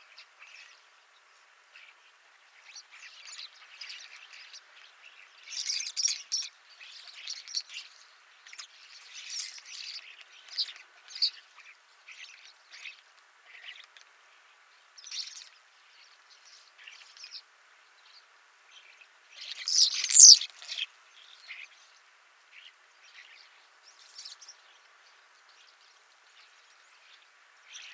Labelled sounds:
Common Starling (Sturnus vulgaris)